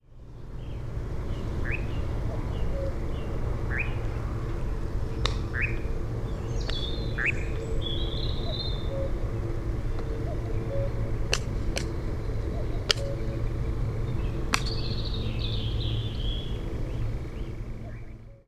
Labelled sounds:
European Nightjar (Caprimulgus europaeus)
- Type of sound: call
- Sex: male
- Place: Great Britain (near Buxton), Norfolk, England, United Kingdom
- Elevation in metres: 10
- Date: 2021-06-16 21:30
- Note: Male bird calling at dusk with wing clapping